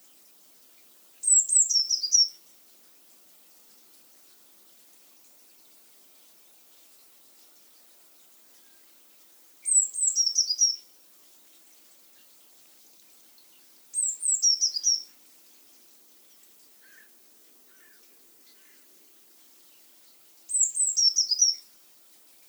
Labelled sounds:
Eurasian Blue Tit (Cyanistes caeruleus)
- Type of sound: song